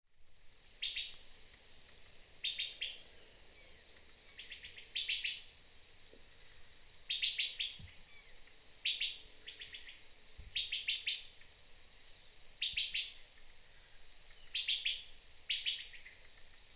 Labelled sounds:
Wood Thrush (Hylocichla mustelina)
- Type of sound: call
- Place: Hopeville, Toledo District, Belize
- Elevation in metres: 10
- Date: 2016-12-09 17:30